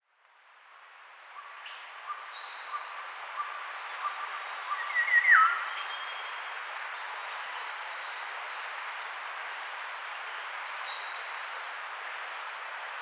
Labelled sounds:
Dark-throated Oriole (Oriolus xanthonotus)
- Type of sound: song
- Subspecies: xanthonotus
- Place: Ulu Muda, Malaysia
- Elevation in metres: 120
- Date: 2017-08-27 11:00